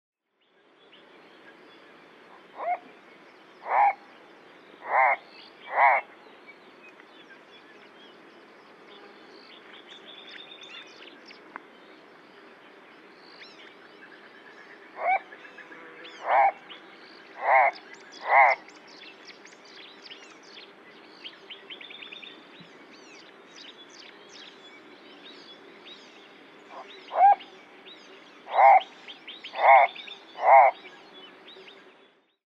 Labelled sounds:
Schalow's Turaco (Tauraco schalowi)
- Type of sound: song
- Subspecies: schalowi
- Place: Area around Manyenjere forest, Nyika NP, Zambia
- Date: 2017-12-10 09:30